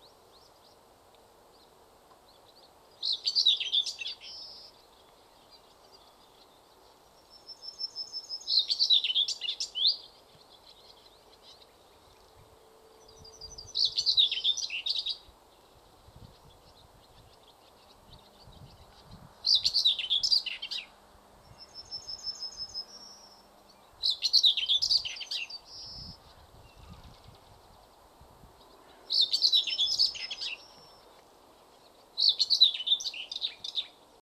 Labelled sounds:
Common Whitethroat (Curruca communis)
- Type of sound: song